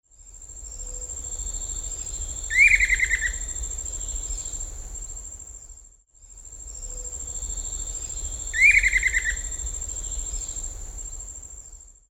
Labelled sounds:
Black-striped Woodcreeper (Xiphorhynchus lachrymosus)
- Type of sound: song
- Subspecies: lachrymosus
- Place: Esmeraldas: Playa de Oro, village and vicinity, Río Santiago, Ecuador
- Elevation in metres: 70
- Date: 1996-11-25